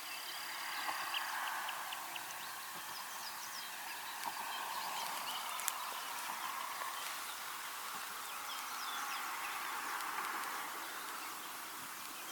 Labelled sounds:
Western Yellow Wagtail (Motacilla flava)
- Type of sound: song